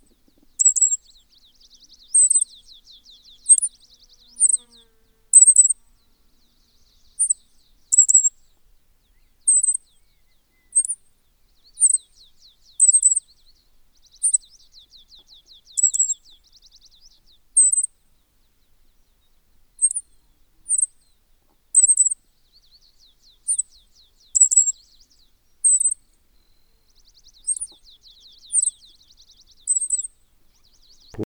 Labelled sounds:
Black-masked Finch (Coryphaspiza melanotis)